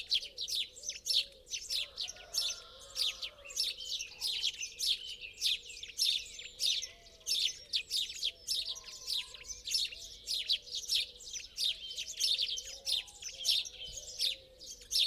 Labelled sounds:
House Sparrow (Passer domesticus)
- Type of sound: call